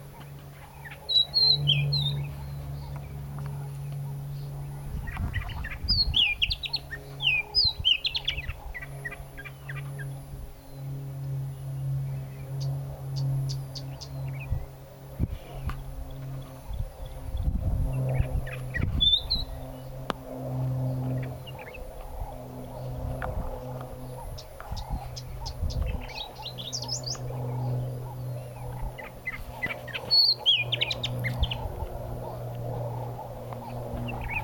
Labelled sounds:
Chestnut-vented Warbler (Curruca subcoerulea)
- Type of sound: song